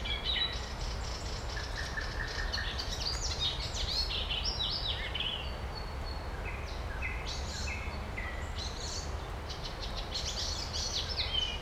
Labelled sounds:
Icterine Warbler (Hippolais icterina)